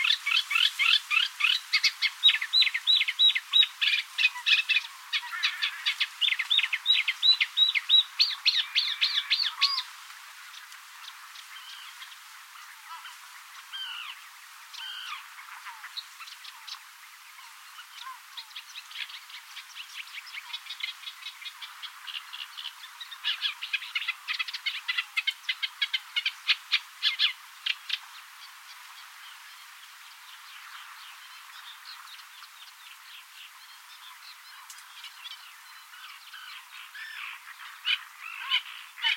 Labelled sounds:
Eurasian Reed Warbler (Acrocephalus scirpaceus)
- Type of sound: song